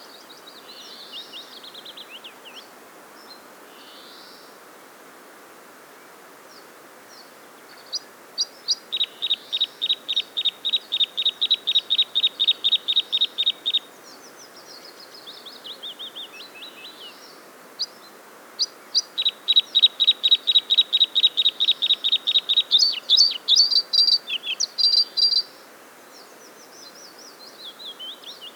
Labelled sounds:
Bluethroat (Luscinia svecica)
- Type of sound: song